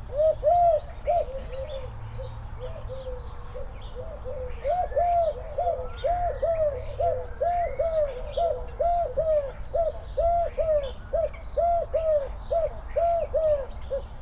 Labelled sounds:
Eurasian Collared Dove (Streptopelia decaocto)